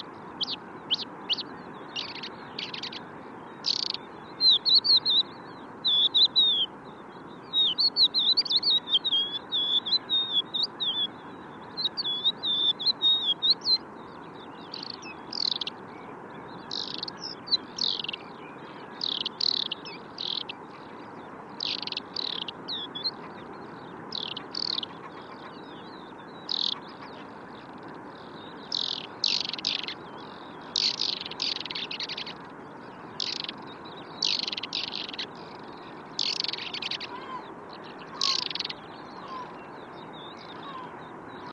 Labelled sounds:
Mediterranean Short-toed Lark (Alaudala rufescens)